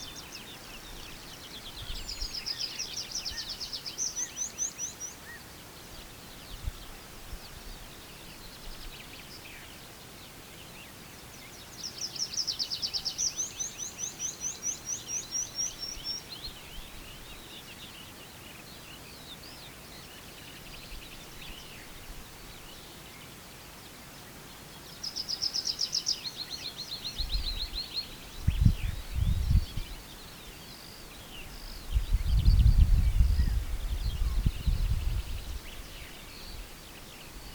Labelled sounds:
Tree Pipit (Anthus trivialis)
- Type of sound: song